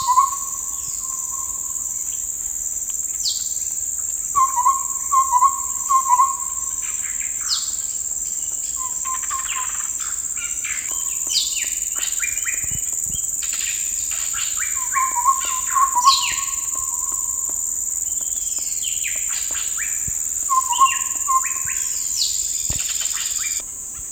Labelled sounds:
Chestnut-rumped Babbler (Stachyris maculata)